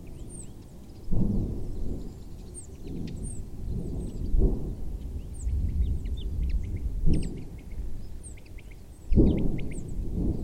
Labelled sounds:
Common Quail (Coturnix coturnix)
- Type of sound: song